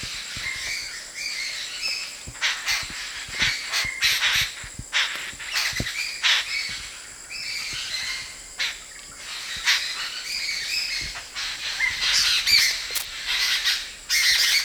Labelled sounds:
Jungle Babbler (Argya striata)
- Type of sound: call